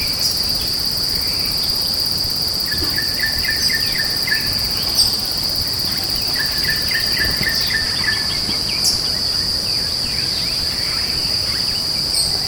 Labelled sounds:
Blue-grey Saltator (Saltator coerulescens)